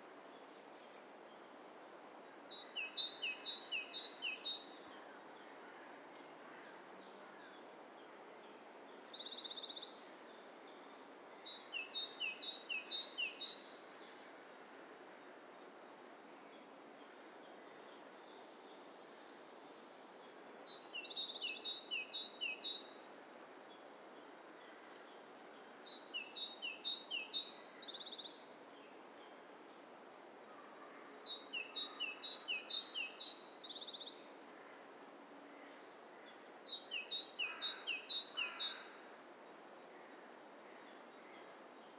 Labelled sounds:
Great Tit (Parus major)
- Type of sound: song